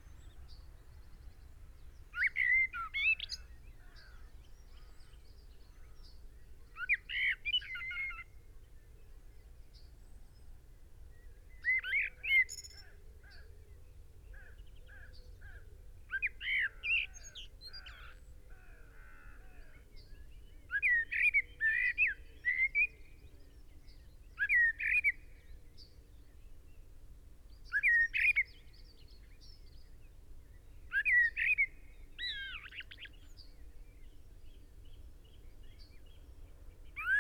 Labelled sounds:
Common Blackbird (Turdus merula)
- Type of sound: song